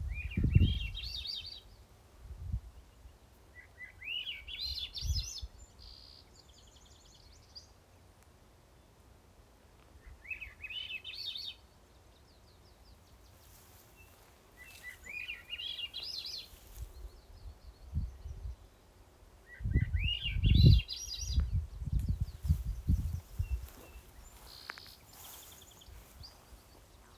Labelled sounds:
Swainson's Thrush (Catharus ustulatus)
- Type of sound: song